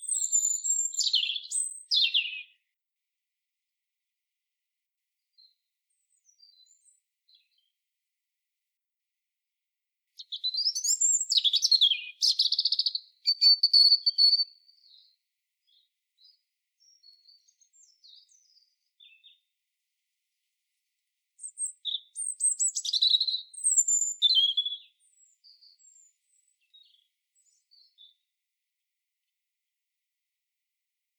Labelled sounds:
European Robin (Erithacus rubecula)
- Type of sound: song